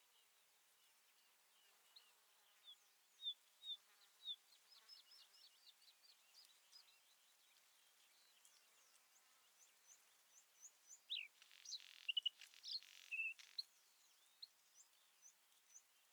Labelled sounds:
Bluethroat (Luscinia svecica)
- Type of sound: song